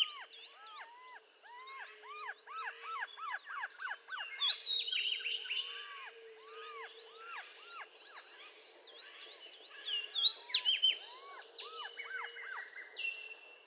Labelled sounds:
Citreoline Trogon (Trogon citreolus)
- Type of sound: song